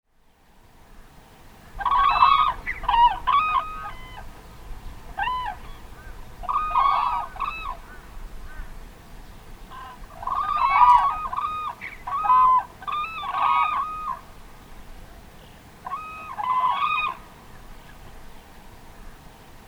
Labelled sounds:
Black-necked Crane (Grus nigricollis)
- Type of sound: call
- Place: Phobjika Valley, Central Bhutan, Bhutan
- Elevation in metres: 2900
- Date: 2010-11-25 07:00
- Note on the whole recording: Calling in the frozen valley at sunrise